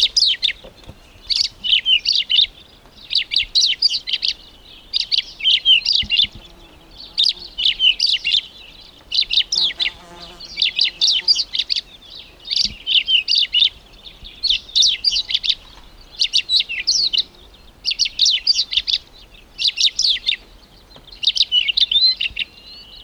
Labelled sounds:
Melodious Lark (Mirafra cheniana)